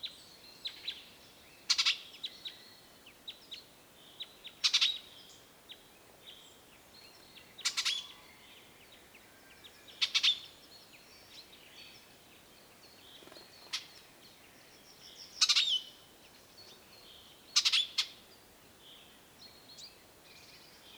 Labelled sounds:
Icterine Warbler (Hippolais icterina)